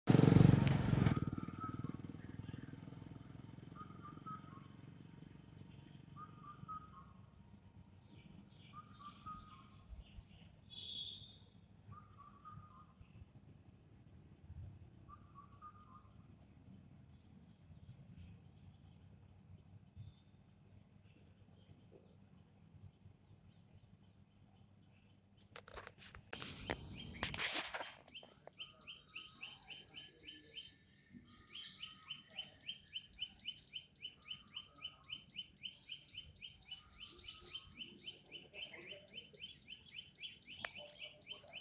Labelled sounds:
Indian Cuckoo (Cuculus micropterus)
- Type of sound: call
- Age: adult
- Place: Siksha Bhavan, Santiniketan, Birbhum, West Bengal, India
- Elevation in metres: 70
- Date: 2017-06-19 12:52